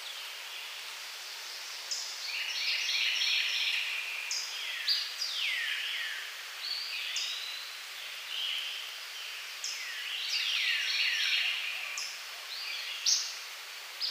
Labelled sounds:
Hooded Warbler (Setophaga citrina)
- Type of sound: call